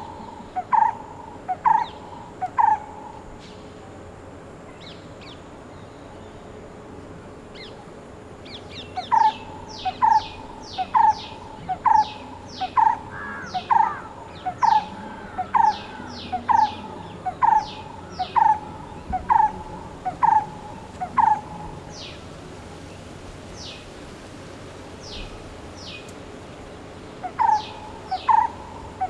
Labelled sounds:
Brown-headed Barbet (Psilopogon zeylanicus)